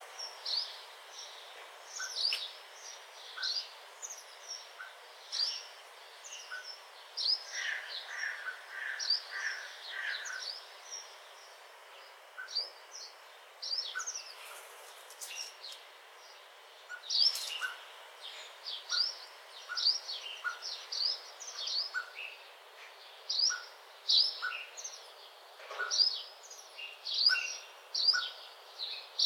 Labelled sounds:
House Sparrow (Passer domesticus)
- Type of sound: call
- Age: juvenile
- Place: Augsburg, Vogelmauer, Germany
- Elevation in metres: 480
- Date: 2015-03-20 11:00
- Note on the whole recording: in neighberhoods garden , sound was trapped